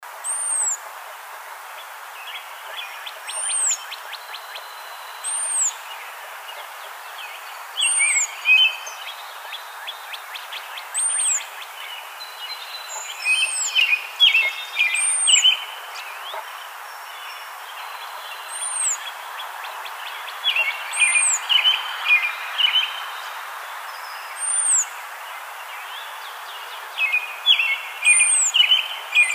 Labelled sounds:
American Robin (Turdus migratorius)
- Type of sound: alarm call, song
- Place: Elsen's Hill, DuPage County, Illinois, United States
- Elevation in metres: 240
- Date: 2016-04-21 06:29